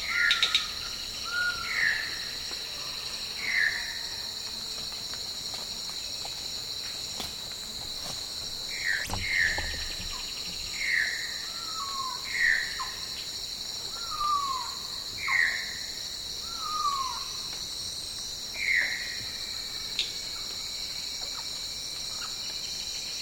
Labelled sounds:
Pavonine Quetzal (Pharomachrus pavoninus)